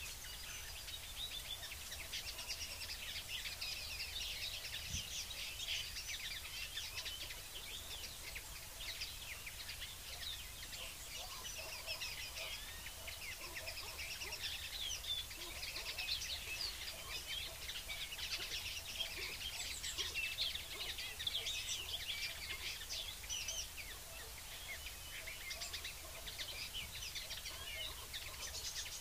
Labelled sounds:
Common Linnet (Linaria cannabina)